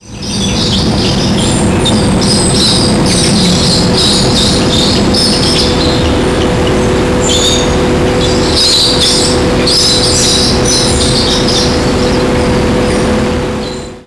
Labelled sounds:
Blacksmith Thrush (Turdus subalaris)
- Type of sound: song
- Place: Hotel Donati, Itatiaia NP, Rio de Janeiro state, Brazil
- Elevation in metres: 950
- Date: 1993-09-07